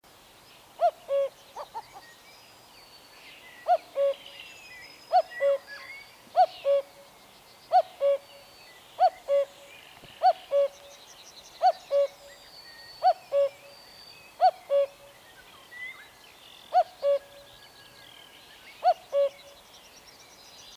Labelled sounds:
Common Cuckoo (Cuculus canorus)
- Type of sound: call, song
- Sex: male
- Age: adult
- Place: Fallow land along "Niederneuendorfer Kanal", Germany
- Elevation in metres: 30
- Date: 2021-05-15 13:00
- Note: Note a trisyllabic barking call after the first bisyllabic strophe